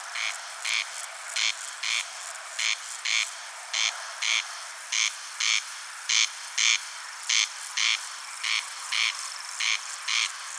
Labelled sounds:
Corn Crake (Crex crex)
- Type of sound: song